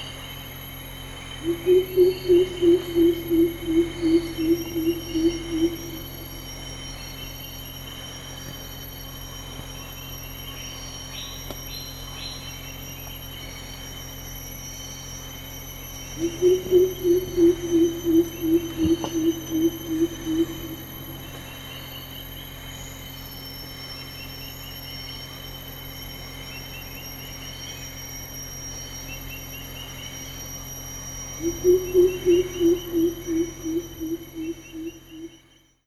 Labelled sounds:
Greater Coucal (Centropus sinensis)
- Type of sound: song